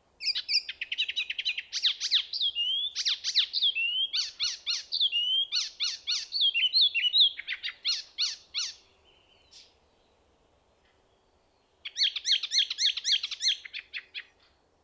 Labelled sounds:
Icterine Warbler (Hippolais icterina)
- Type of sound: song